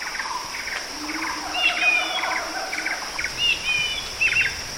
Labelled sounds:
Cinereous Bulbul (Hemixos cinereus)
- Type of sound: call
- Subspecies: cinereus
- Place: The Gap, Selangor, Malaysia
- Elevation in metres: 900
- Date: 2014-07-24 10:00